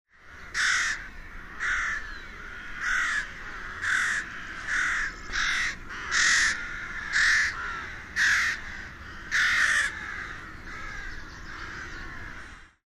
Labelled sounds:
Rook (Corvus frugilegus)
- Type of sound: call
- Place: Issyk Kul, Kyrgyzstan
- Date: 2023-05-23 07:15